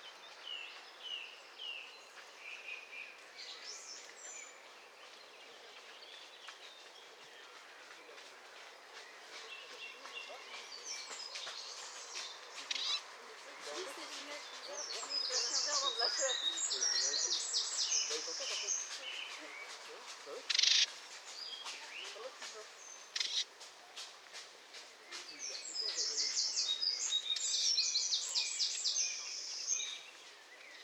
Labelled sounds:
Marsh Warbler (Acrocephalus palustris)